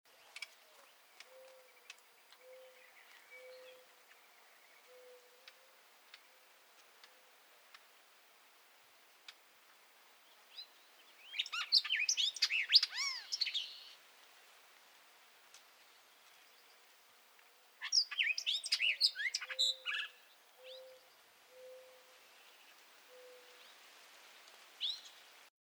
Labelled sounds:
Hooded Oriole (Icterus cucullatus)
- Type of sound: call, song
- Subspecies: nelsoni
- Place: East Turkey Creek outflow, Chiricahua Mountains, Cochise County, Arizona, United States
- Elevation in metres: 1400
- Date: 2010-05-13 08:01
- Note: one-year-old male, two songs including much appropriation; third recording of this individual